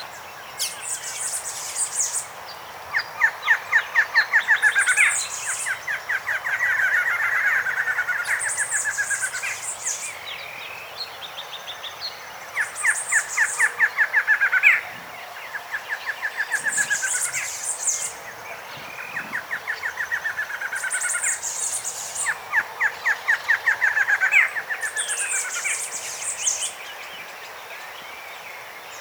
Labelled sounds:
Barred Antshrike (Thamnophilus doliatus)
- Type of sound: duet, song
- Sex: male
- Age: adult
- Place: Parque Mãe Bonifácia, Cuiabá, State of Mato Grosso, Brazil
- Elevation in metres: 170
- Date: 2022-10-02 06:30